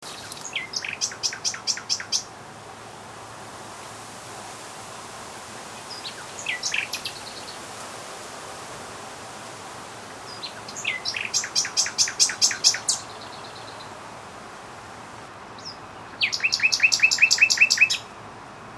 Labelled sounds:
Common Nightingale (Luscinia megarhynchos)
- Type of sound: song
- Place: Szczecin, West Pomerania, Poland
- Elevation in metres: 30
- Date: 2014-05-11 15:00